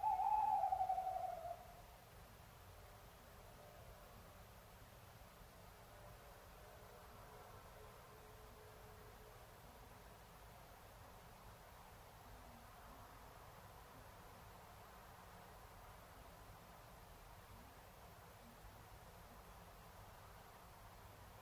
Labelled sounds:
Tawny Owl (Strix aluco)
- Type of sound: song